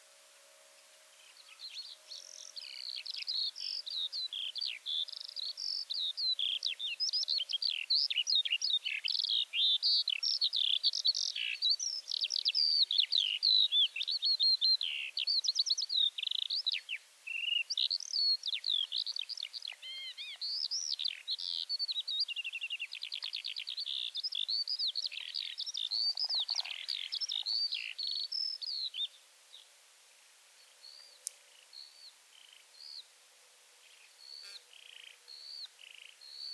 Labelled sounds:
Eurasian Skylark (Alauda arvensis)
- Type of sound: song
- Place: Kalmthout, Antwerpen, Vlaanderen, Belgium
- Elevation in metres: 20
- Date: 2020-03-30 00:00